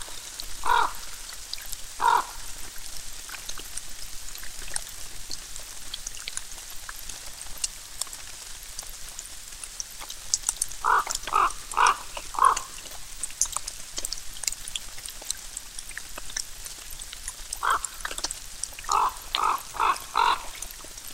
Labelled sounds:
Northern Raven (Corvus corax)
- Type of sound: call